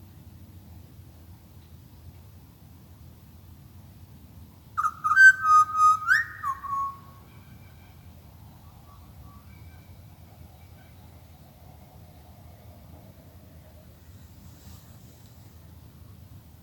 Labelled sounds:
Pied Butcherbird (Cracticus nigrogularis)
- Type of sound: dawn song